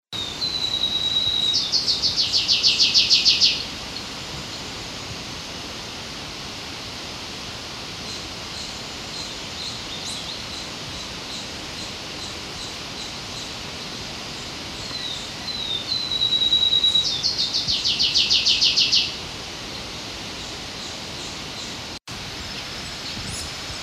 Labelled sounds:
Buff-rumped Warbler (Myiothlypis fulvicauda)
- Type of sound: song
- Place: Pichincha: Amagusa, Mashpi, Ecuador
- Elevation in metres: 1240
- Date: 2021-04-26 06:53